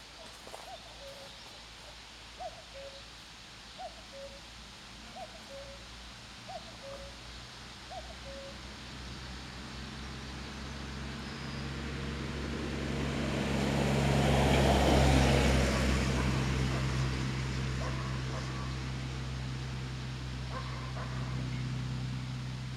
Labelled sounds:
Common Cuckoo (Cuculus canorus)
- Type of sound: song